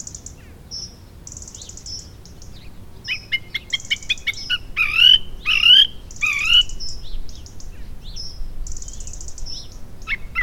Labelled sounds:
Song Thrush (Turdus philomelos)
- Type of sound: song